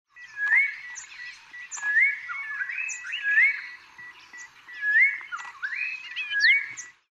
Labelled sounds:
Southern Boubou (Laniarius ferrugineus)
- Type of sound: song
- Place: Pretoriuskop area, Kruger National Park, Mpumalanga, South Africa
- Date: 2013-02-14 05:30